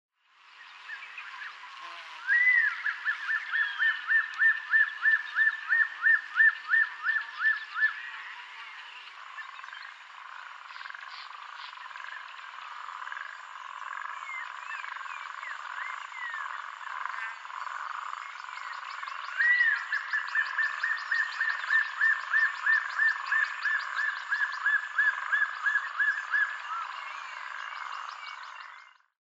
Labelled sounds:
Lizard Buzzard (Kaupifalco monogrammicus)
- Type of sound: call
- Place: dam west of Chisamba, Central province, Zambia
- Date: 2017-12-04 08:30